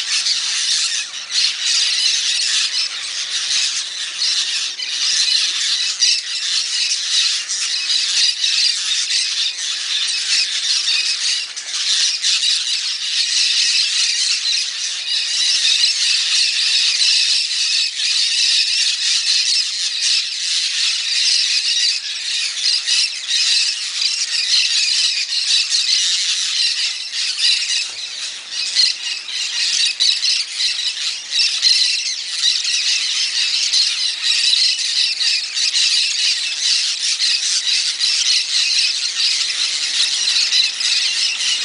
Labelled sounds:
Plain Parakeet (Brotogeris tirica)